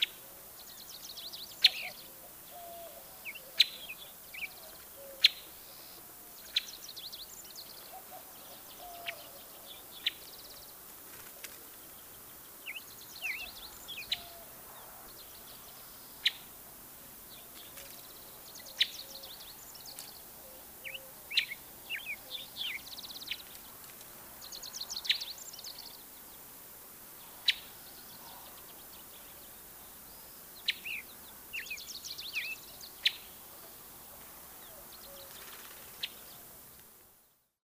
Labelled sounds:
Hepatic Tanager (Piranga hepatica)